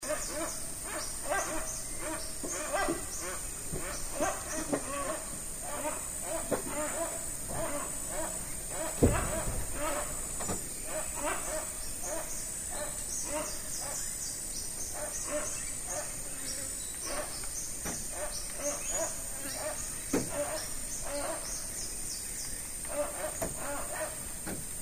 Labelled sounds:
Knobbed Hornbill (Rhyticeros cassidix)
- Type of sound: call
- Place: Pulau Batudaka, Togian Islands, nr Unauna, Indonesia
- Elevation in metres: 80
- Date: 2011-06-22 15:30